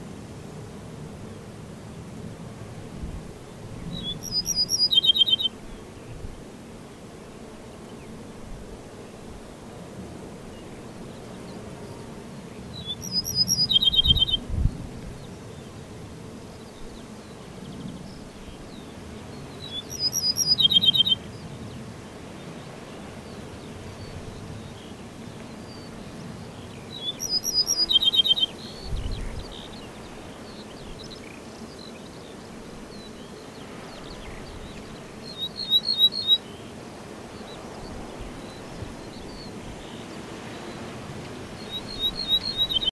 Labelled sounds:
Ortolan Bunting (Emberiza hortulana)
- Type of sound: song